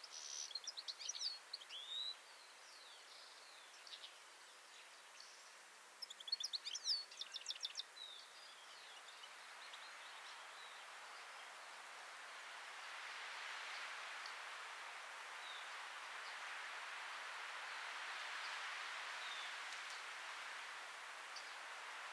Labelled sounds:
European Goldfinch (Carduelis carduelis)
- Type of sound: song